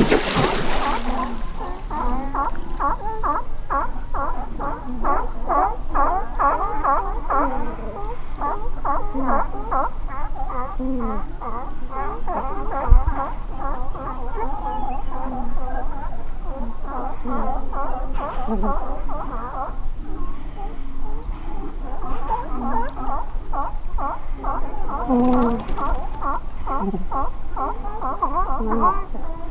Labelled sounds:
Pelagic Cormorant (Urile pelagicus)
- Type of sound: call